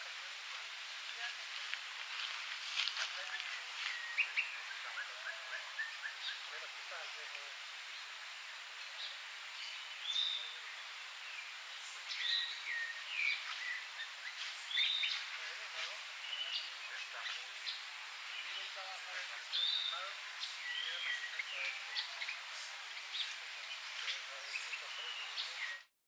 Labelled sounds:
Yellow Tyrannulet (Capsiempis flaveola)
- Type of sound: call